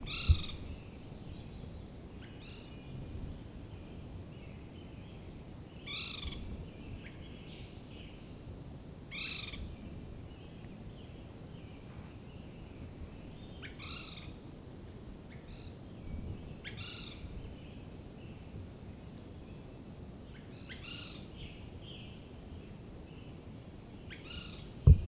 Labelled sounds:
Swainson's Thrush (Catharus ustulatus)
- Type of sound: call
- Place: Bowman Lake GNP, Flathead County, Montana, United States
- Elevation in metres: 1200
- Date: 2016-06-16 20:44